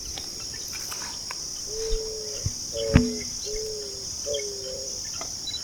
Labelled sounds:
Eared Dove (Zenaida auriculata)
- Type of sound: song
- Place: Campestre de Goiás, Campestre de Goiás, Goiás, Brazil
- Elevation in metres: 650
- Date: 2019-12-29 08:00